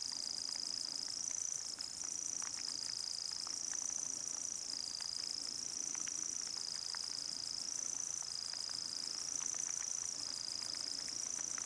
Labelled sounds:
Common Grasshopper Warbler (Locustella naevia)
- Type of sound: song